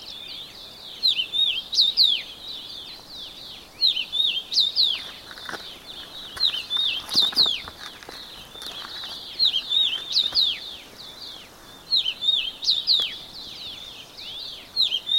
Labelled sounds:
Common Rosefinch (Carpodacus erythrinus)
- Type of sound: song